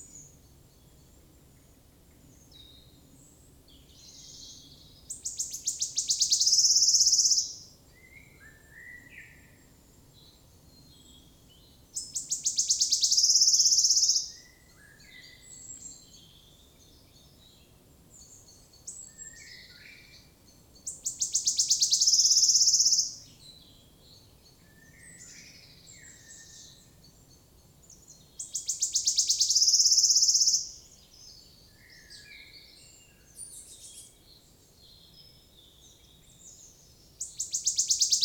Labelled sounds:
Wood Warbler (Phylloscopus sibilatrix)
- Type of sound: song